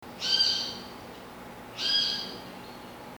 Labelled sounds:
Great Kiskadee (Pitangus sulphuratus)
- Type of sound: alarm call
- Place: San Pedro, Montes de Oca, San José, Costa Rica
- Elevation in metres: 1200
- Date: 2014-11-10 12:00
- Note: Intervals shortened